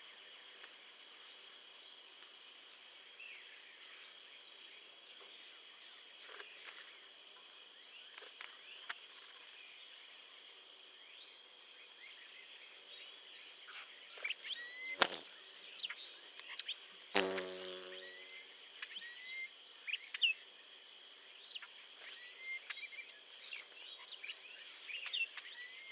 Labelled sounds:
Hooded Oriole (Icterus cucullatus)